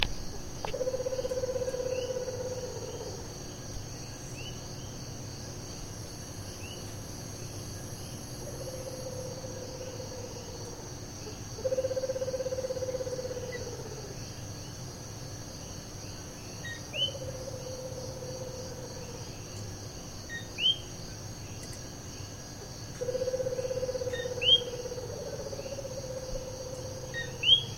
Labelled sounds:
Puerto Rican Owl (Gymnasio nudipes)
- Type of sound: call
- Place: Arecibo Observatory, Puerto Rico
- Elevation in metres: 320
- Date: 2011-11-18 05:07
- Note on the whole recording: Natural vocalizations by two Puerto Rican screech owls near the upstairs Visiting Scientists Quarters at Arecibo Observatory. This is along the top of a ridge that's been partially cleared but is still surrounded by dense, wet forest. Equipment: Olympus LS-10. Calls from coqui frogs and insects are also audible. Modifications to the file: cropped at the end